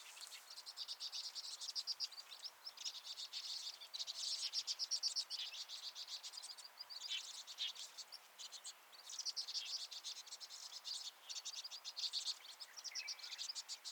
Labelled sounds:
Vinous-throated Parrotbill (Sinosuthora webbiana)
- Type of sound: call